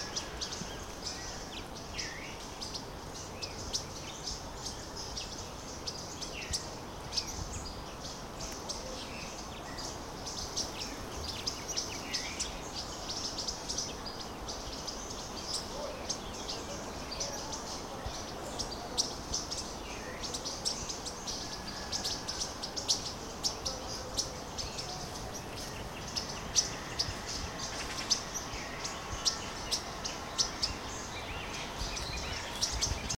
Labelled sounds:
Audubon's Warbler (Setophaga auduboni)
- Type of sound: call